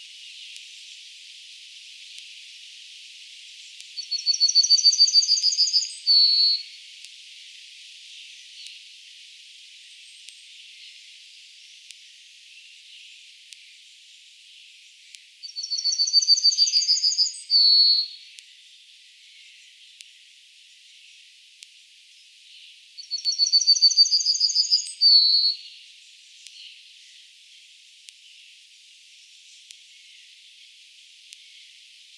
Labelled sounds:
Yellowhammer (Emberiza citrinella)
- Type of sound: song